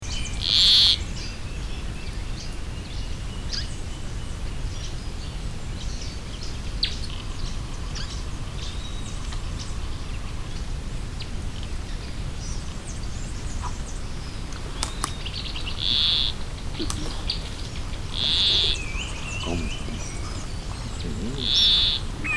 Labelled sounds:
Peruvian Plantcutter (Phytotoma raimondii)
- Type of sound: drumming
- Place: Bosque de Pómac, north of Chiclayo, Lambayeque, Peru
- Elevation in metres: 200
- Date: 2008-08-01 7:30